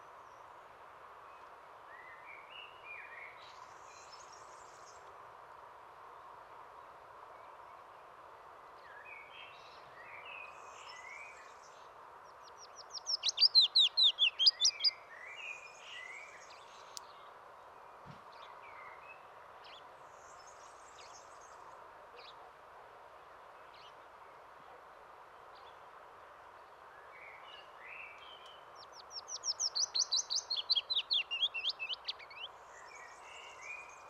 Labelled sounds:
Willow Warbler (Phylloscopus trochilus)
- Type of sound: song